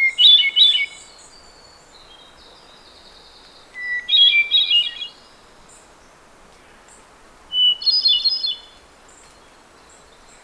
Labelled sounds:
Hermit Thrush (Catharus guttatus)
- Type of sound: song